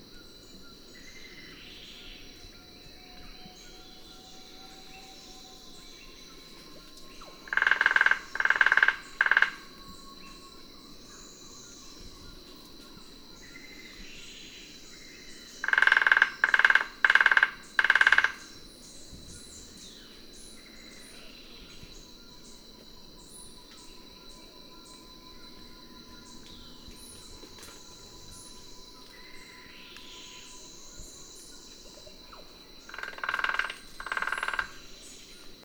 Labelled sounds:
Rufous-breasted Piculet (Picumnus rufiventris)
- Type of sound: drumming